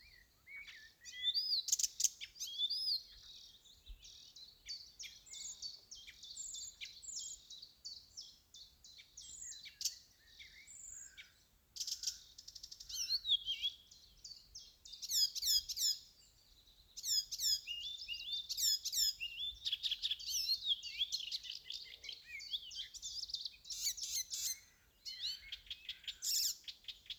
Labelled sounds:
Icterine Warbler (Hippolais icterina)
- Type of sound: song
- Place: Fjaler, Vestland, Norway
- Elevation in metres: 10
- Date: 2020-06-06 10:30